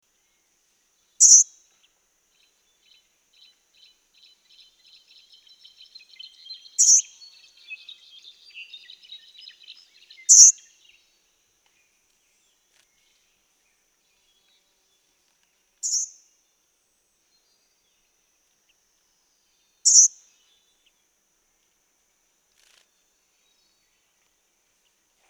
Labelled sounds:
Golden-browed Warbler (Basileuterus belli)
- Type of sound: call, song
- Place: Cerro La Bufa, San Sebastián del Oeste, Jalisco, Mexico
- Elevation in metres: 2500
- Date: 2015-05-26 07:20
- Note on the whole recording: calls the same bird as in XC265663, in response to pishing